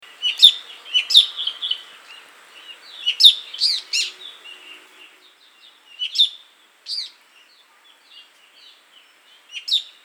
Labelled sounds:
Square-tailed Bulbul (Hypsipetes ganeesa)
- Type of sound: call
- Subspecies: ganeesa
- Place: Kannan Devan Hills, Idukki, Kerala, India
- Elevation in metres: 1500
- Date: 2016-02-03 14:14